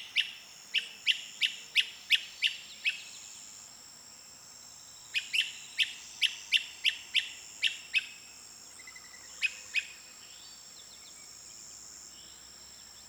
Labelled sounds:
Great Crested Flycatcher (Myiarchus crinitus)
- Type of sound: call